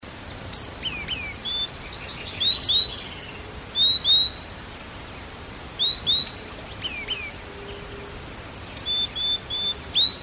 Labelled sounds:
Purple-throated Euphonia (Euphonia chlorotica)
- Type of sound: call
- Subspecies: serrirostris
- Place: Salta: Quebrada de la Horqueta 3, Argentina
- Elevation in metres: 1100
- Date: 2022-12-18 08:00